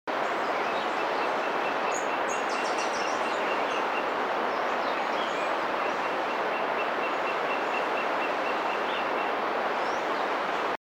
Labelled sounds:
Smoke-colored Pewee (Contopus fumigatus)
- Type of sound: song
- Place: Aguas Calientes, Cusco dept., Peru